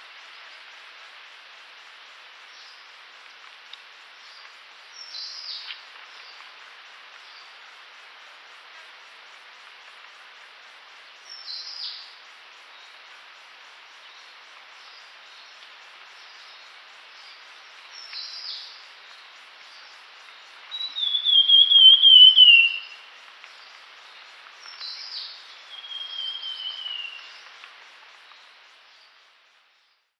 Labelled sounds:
Grey Sibia (Heterophasia gracilis)
- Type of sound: song